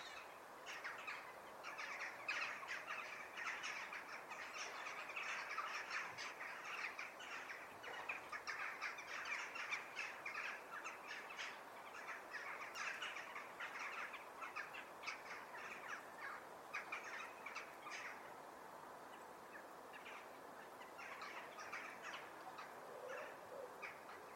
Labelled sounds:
Western Jackdaw (Coloeus monedula)